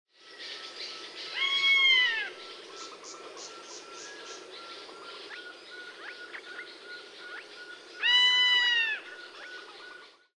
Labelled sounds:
Long-crested Eagle (Lophaetus occipitalis)
- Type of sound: call
- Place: Tendaba, Kiang Central, Lower River, Gambia
- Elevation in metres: 20
- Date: 2018-06-21 12:30
- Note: Interval shortened